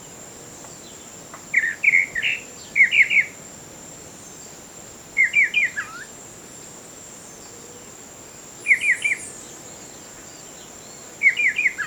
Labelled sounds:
Tropical Mockingbird (Mimus gilvus)
- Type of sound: song